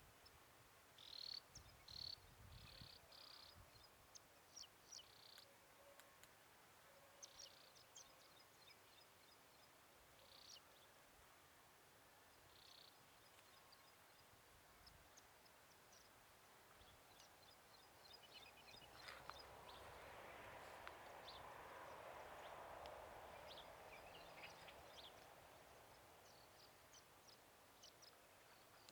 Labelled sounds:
Graceful Prinia (Prinia gracilis)
- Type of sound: call
- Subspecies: hufufae
- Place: Hamala, Northern Governorate, Bahrain
- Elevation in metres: 0
- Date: 2022-01-07 14:30